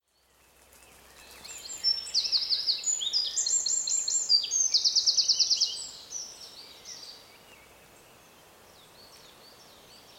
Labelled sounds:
Eurasian Wren (Troglodytes troglodytes)
- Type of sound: song
- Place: Naturpark Stromberg-Heuchelberg, Baden-Württemberg, Germany
- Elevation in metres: 340
- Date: 2016-05-02